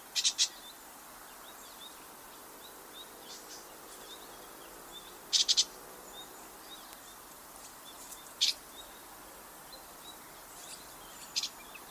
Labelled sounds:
Eurasian Reed Warbler (Acrocephalus scirpaceus)
- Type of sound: call
- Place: Estuário do Âncora, Caminha, Viana do Castelo, Portugal
- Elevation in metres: 0
- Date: 2022-08-07 10:24